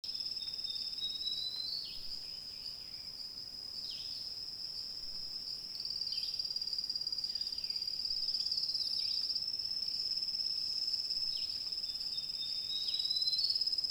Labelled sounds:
Grey-and-gold Warbler (Myiothlypis fraseri)
- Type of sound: song
- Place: Loja, Ecuador
- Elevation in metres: 480
- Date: 2014-04-17 07:00